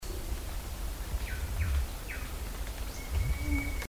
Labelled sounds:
Blue Manakin (Chiroxiphia caudata)
- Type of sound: call
- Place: Parque Nacional Itatiaia (Hotel Simon), Rio de Janeiro, Brazil
- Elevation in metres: 1080
- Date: 2004-02-23